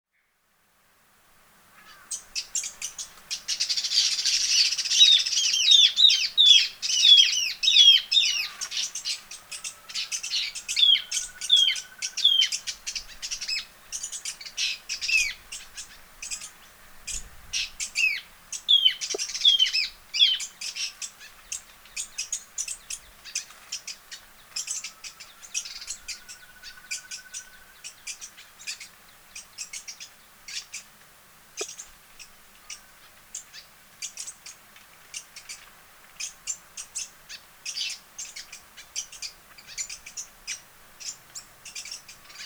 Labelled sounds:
Orange-eyed Thornbird (Phacellodomus erythrophthalmus)
- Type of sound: canto/chamado
- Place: Pico da Caledônia - Mirante, Brazil
- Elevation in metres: 2005
- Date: 2019-06-10 07:45
- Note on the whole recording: 3 indivíduos visualizados